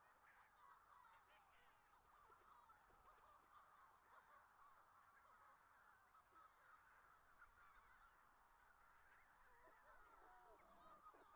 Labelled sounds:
Manx Shearwater (Puffinus puffinus)
- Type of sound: call